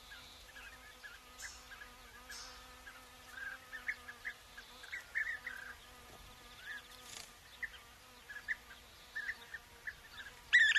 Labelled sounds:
European Bee-eater (Merops apiaster)